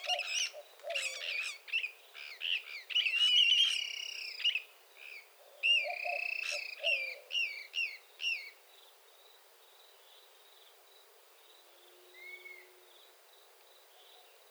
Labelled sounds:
Dusky-capped Flycatcher (Myiarchus tuberculifer)
- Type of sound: call